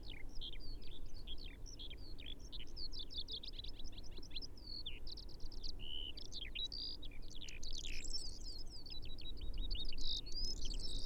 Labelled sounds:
Eurasian Skylark (Alauda arvensis)
- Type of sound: song
- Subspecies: arvensis
- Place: Ryedale District, (near West Lutton), North Yorkshire, England, United Kingdom
- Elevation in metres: 100
- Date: 2019-04-15 06:55